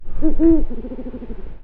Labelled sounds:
Lesser Horned Owl (Bubo magellanicus)
- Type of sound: song
- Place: Av. Los Condores, Farrellones, Chile
- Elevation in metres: 2600
- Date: 2019-08-25 18:30
- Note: Un par de tucúqeres estuvieron perchados todo el día en un álamo. Luego, al esconder el sol comenzó su actividad comenzando a vocalizar. Los zorzales se mostraron alertados por la actividad de estos buhos. A pair of Magellanic Horned Owl rest during the all day. When the sunset finished and the sun hid, they started to flex they wings and the austral thrushes started to sang alarm calls. These calls are in other sound sample